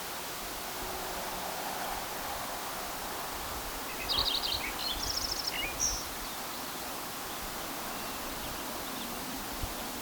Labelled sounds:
Lincoln's Sparrow (Melospiza lincolnii)
- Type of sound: song
- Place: Fire Brand Pass trail, GNP, Glacier County, Montana, United States
- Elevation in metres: 1600
- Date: 2017-06-25 13:30